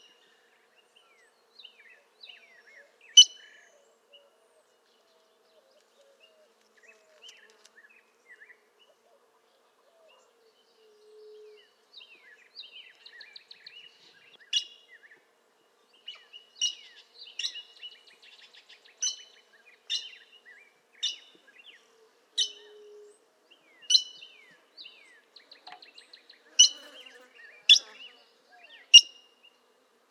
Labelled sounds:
Streak-backed Oriole (Icterus pustulatus)